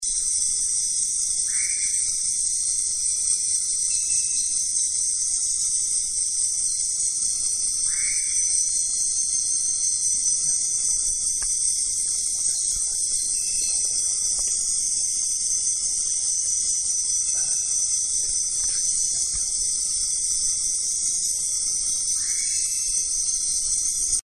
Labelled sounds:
Tawny-bellied Screech Owl (Megascops watsonii)
- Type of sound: song
- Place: Orellana, Ecuador
- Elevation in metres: 240
- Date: 2012-12-20 18:30